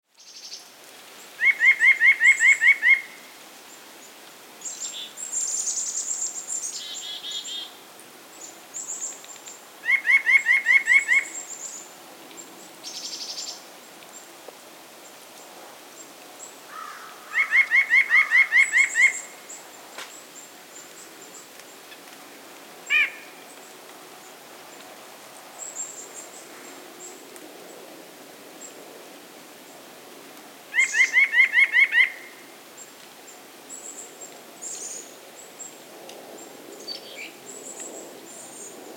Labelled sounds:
White-breasted Nuthatch (Sitta carolinensis)
- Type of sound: song
- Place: Richardson Nature Center, Hennepin, Minnesota, United States
- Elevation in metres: 280
- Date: 2013-02-03 08:00